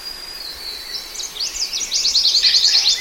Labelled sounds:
Claudia's Leaf Warbler (Phylloscopus claudiae)
- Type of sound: song
- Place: Foping Nature Reserve, Qinling Mountains, Shaanxi, China
- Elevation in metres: 1600
- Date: 2015-05-28 09:30